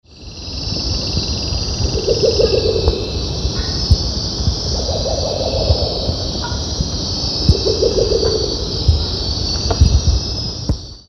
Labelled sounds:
Band-bellied Owl (Pulsatrix melanota)
- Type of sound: duet
- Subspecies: melanota
- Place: Morona-Santiago: e-slope Cord. de Cutucú: Uuntsuants, Ecuador
- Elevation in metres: 1025
- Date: 2002-01-24 20:00